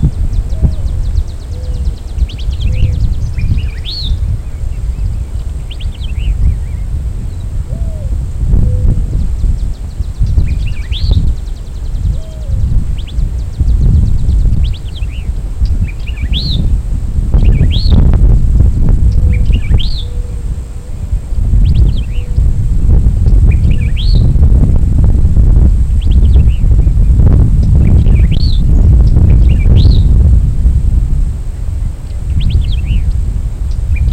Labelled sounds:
White-eyed Vireo (Vireo griseus)
- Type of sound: song